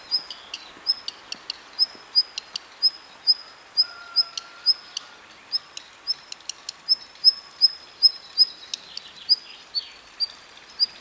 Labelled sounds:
Black Redstart (Phoenicurus ochruros)
- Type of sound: alarm call, call
- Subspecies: gibraltariensis
- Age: adult
- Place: Altanca (near Piotta), Leventina, Ticino, Switzerland
- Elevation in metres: 1400
- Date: 2022-07-03 07:30